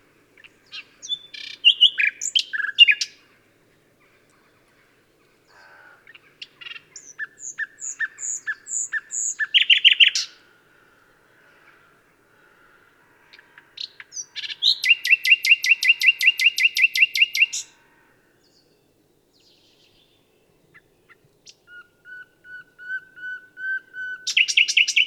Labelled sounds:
Common Nightingale (Luscinia megarhynchos)
- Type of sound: song